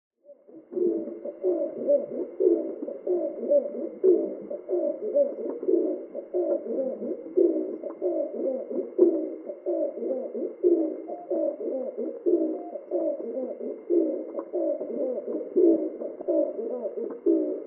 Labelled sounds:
Nkulengu Rail (Himantornis haematopus)
- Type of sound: song
- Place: Ankasa NR, Ghana
- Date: 2022-03-26 19:00
- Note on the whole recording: Recorded in the rain. A very long chorus performance, which allowed the forest rangers to locate the birds. It appeared they were four birds roosting together at about 10m high in a tree